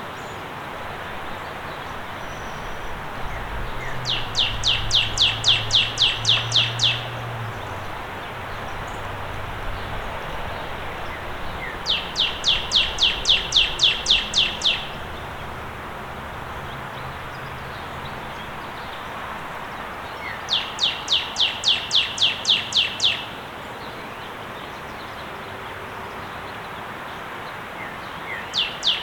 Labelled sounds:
Northern Cardinal (Cardinalis cardinalis)
- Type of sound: call